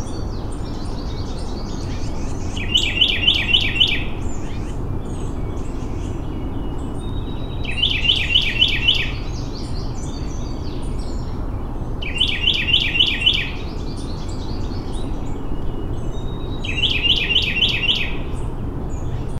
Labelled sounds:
Carolina Wren (Thryothorus ludovicianus)
- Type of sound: song